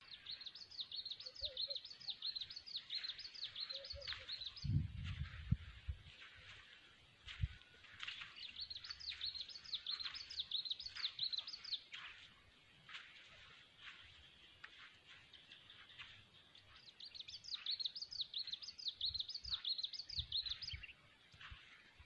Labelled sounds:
Red-faced Crombec (Sylvietta whytii)
- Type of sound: song
- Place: Mandegee farm, oloitoktok, Kenya
- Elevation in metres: 1500
- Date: 2020-08-28 9:15
- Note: singing while searching for insects